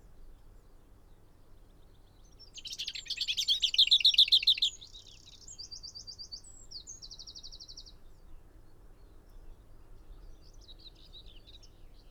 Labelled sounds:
Lesser Whitethroat (Curruca curruca)